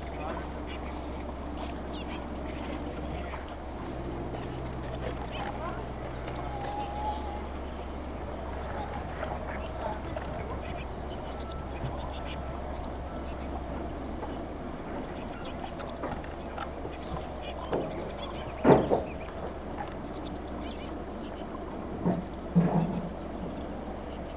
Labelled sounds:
Eurasian Blue Tit (Cyanistes caeruleus)
- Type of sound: begging call